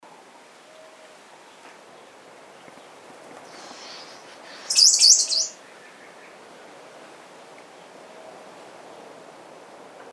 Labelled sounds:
White-throated Swallow (Hirundo albigularis)
- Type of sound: call, flight call
- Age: adult, nestling
- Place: West Coast National Park, Western Cape, South Africa
- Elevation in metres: 3
- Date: 2019-10-20 15:27
- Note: Flying to a nest inside a bird hide